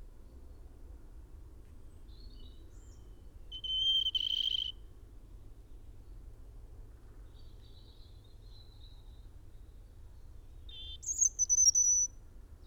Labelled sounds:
European Robin (Erithacus rubecula)
- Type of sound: song